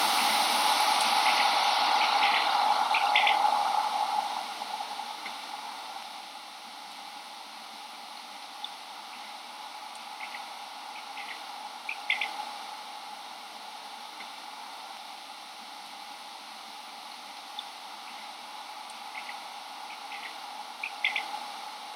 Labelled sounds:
Common Quail (Coturnix coturnix)
- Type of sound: nocturnal flight call
- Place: Great Britain (near Shirley), West Midlands, England, United Kingdom
- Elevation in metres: 130
- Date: 2019-07-03 02:00
- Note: Recorded over a suburban Housing Estate during a night recording session: no modifications made to call